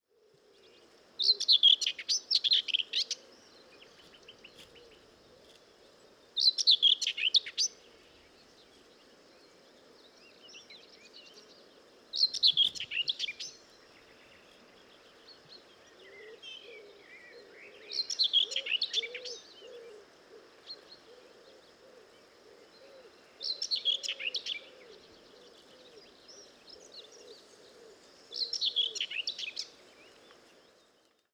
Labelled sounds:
Common Whitethroat (Curruca communis)
- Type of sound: song
- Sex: male
- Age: adult
- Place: Burgohondo - el Tiemblo - Cebreros (Valle del Alberche y Tierra de Pinares) (near Navalperal de Pinares), Ávila, Castile and León, Spain
- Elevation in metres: 1500
- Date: 2022-05-20 17:00
- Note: Bird perched on a bush in a windy day. Habitat: mountain pass with abundant bush